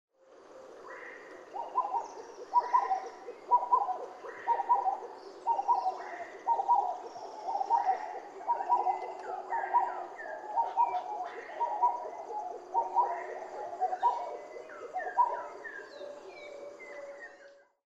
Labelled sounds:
Vinaceous Dove (Streptopelia vinacea)
- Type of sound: song
- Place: Kunkilling Forest Reserve, Fulladu West, Central River, Gambia
- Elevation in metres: 10
- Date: 2018-06-23 06:30